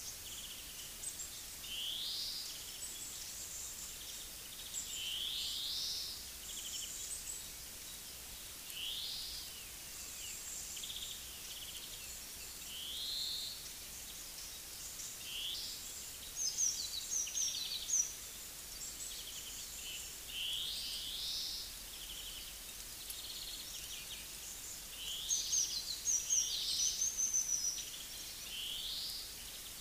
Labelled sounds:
Eurasian Blue Tit (Cyanistes caeruleus)
- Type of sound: song